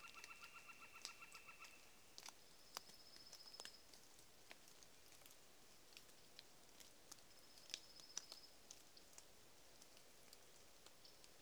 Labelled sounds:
Northern Goshawk (Accipiter gentilis)
- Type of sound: call